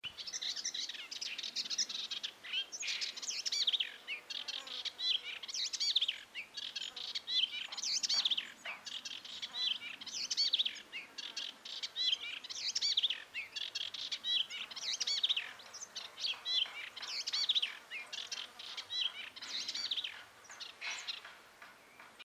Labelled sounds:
Melodious Warbler (Hippolais polyglotta)
- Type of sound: song
- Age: adult
- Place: Otok Pag, Smokvica and environment, Croatia
- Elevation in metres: 20
- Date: 2022-05-23 09:49
- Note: Repetitive type of song